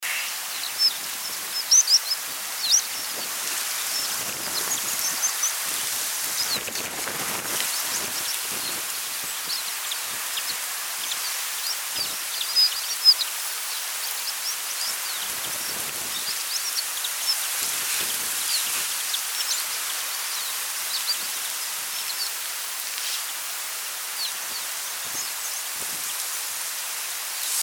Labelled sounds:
Horned Lark (Eremophila alpestris)
- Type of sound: flight call
- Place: Schiermonnikoog, Schiermonnikoog, Friesland, Netherlands
- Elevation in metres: 0
- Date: 2021-10-28 10:10